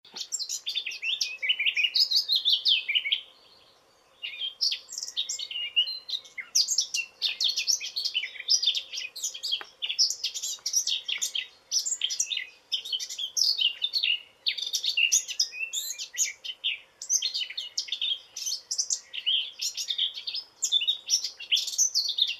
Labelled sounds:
Eurasian Blackcap (Sylvia atricapilla)
- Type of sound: song
- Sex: male
- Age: adult
- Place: Veelerveen, Westerwolde, Groningen, Netherlands
- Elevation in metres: 1
- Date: 2020-05-08 15:00
- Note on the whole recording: Filtered noise out